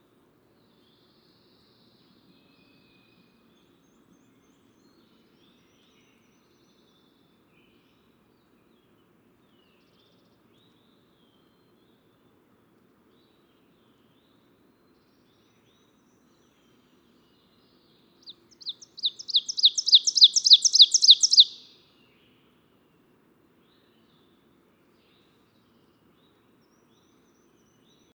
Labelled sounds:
Ovenbird (Seiurus aurocapilla)
- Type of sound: song